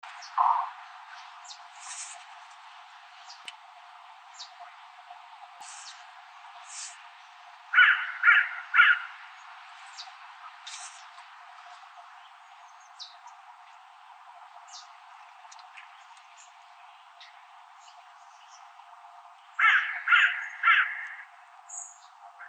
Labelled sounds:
Carrion Crow (Corvus corone)
- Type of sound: call
- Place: East of AWO-Wohnheim, Haunstetten Ost - & here Augsburger Stadtwald, Germany
- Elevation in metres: 500
- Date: 2018-01-11 08:30